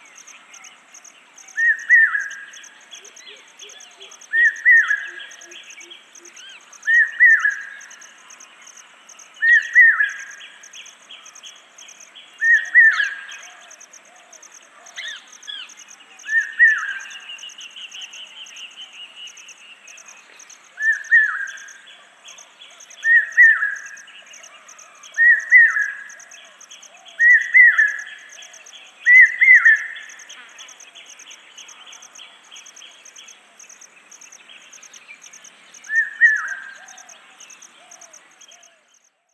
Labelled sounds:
Common Hawk-Cuckoo (Hierococcyx varius)
- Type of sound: song